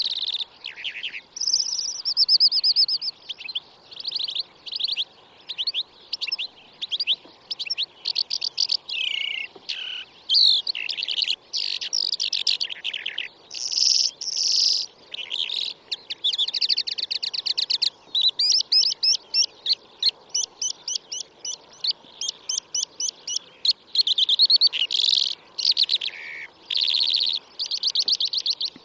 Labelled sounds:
Calandra Lark (Melanocorypha calandra)